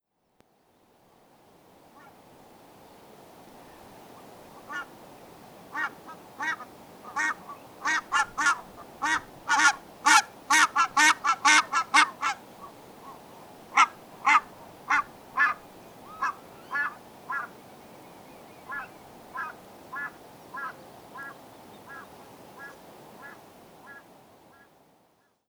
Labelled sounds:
Barnacle Goose (Branta leucopsis)
- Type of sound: flight call
- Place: Põgari-Sassi, Haapsalu City, Lääne maakond, Estonia
- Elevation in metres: 0
- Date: 2021-05-16 06:00